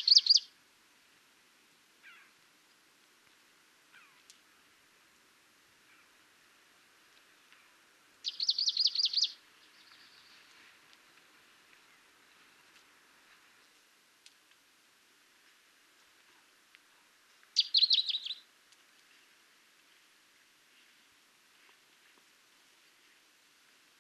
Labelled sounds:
Tickell's Leaf Warbler (Phylloscopus affinis)
- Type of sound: song